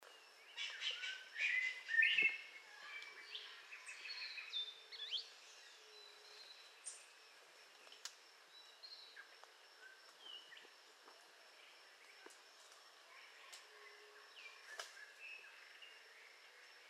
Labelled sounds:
Rufous-backed Thrush (Turdus rufopalliatus)
- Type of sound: call, song
- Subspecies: rufopalliatus
- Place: Cañón Cieneguilla, Alamos, Sonora, MX, Mexico
- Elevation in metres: 400
- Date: 2018-07-22 06:57
- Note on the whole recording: intermittent song and calls from a different pair from any recorded before; one loud, clear set of songs from 1:10 to 1:59